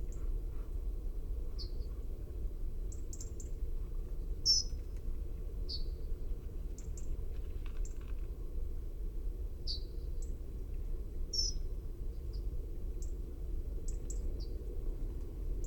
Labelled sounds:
Dunnock (Prunella modularis)
- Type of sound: call